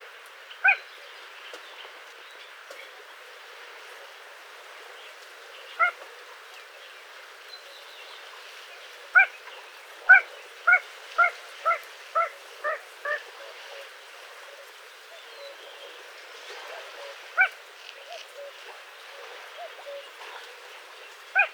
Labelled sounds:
Little Crake (Zapornia parva)
- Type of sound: call, song
- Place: Gorgova, Comuna Maliuc, Județul Tulcea, Romania
- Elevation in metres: 0
- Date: 2014-05-08 09:30